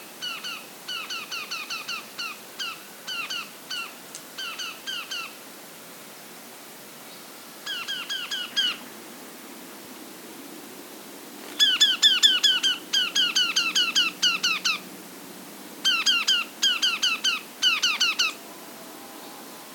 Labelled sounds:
Rufous-crowned Sparrow (Aimophila ruficeps)
- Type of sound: alarm call